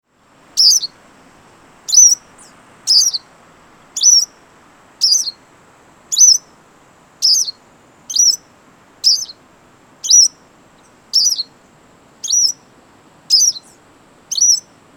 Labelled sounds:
Tepui Wren (Troglodytes rufulus)
- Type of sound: song
- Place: cerro roraima base camp, Bolivar, Venezuela
- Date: 2010-11-22